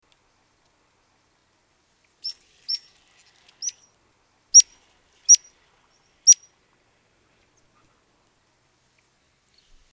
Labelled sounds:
Wedge-tailed Hillstar (Oreotrochilus adela)
- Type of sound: call
- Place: Middle Cerro Tunari, Cochabamba dept., Bolivia
- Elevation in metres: 3400
- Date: 2013-08-21 07:35
- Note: natural vocalization; a few calls from one of the pair in XC146833 as it perched near the top of a large bush on a brushy and rocky arid slope